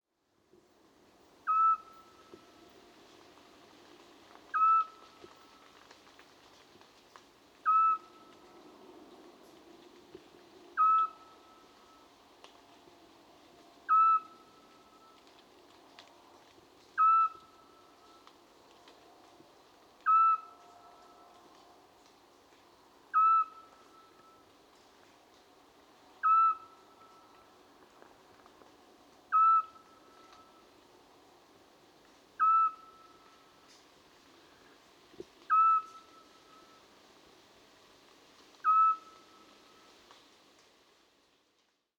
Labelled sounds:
Eurasian Scops Owl (Otus scops)
- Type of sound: song
- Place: Nantiat, Haute-Vienne, Nouvelle-Aquitaine, France
- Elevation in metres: 340
- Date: 2020-06-17 23:36